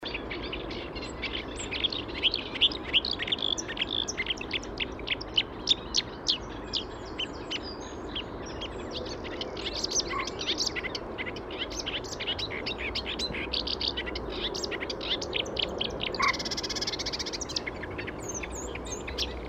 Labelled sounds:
Marsh Warbler (Acrocephalus palustris)
- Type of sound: song
- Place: Priorslee, Telford and Wrekin, England, United Kingdom
- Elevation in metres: 130
- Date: 2015-06-08 13:30